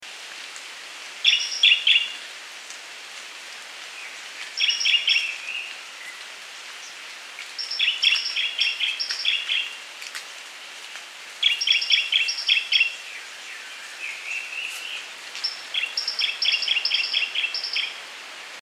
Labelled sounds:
Bar-throated Apalis (Apalis thoracica)
- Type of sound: song
- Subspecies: murina
- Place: Magamba Forest, Mazumbai Forest Reserve, Tanga, Tanzania
- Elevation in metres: 1700
- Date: 2017-10-22 10:22